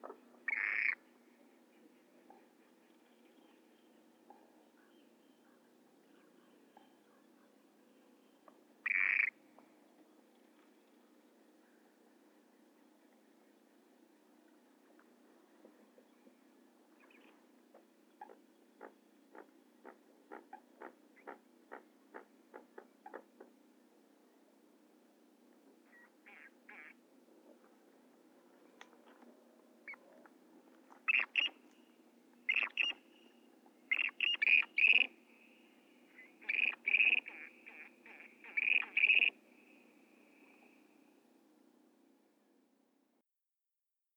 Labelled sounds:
Western Grebe (Aechmophorus occidentalis)
- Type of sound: song